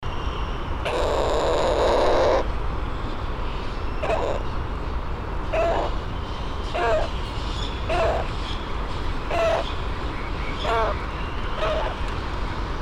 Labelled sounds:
Bonin Petrel (Pterodroma hypoleuca)
- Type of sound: call, flight call
- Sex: female, male
- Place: Sand Island Midway Atoll, United States
- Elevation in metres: 10
- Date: 2012-03-18 02:27